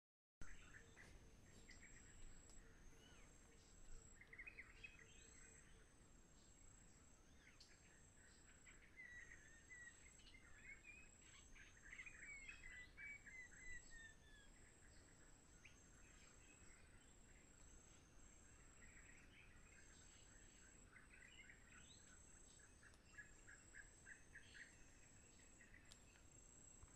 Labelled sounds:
Kemp's Longbill (Macrosphenus kempi)
- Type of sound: song
- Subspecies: kempi
- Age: adult
- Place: Robertsport, Commnwealth, Grand Cape Mount, Liberia
- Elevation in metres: 50
- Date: 2022-01-23 08:30